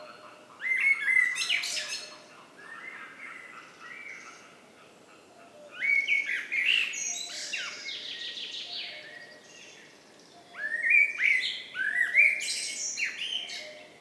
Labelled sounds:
Common Blackbird (Turdus merula)
- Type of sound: song